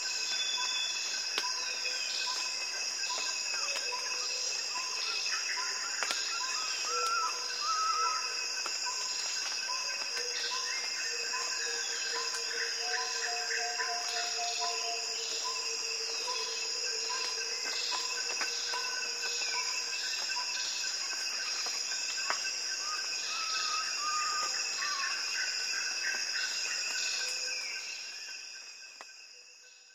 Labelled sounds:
Green-tailed Bristlebill (Bleda eximius)
- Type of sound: song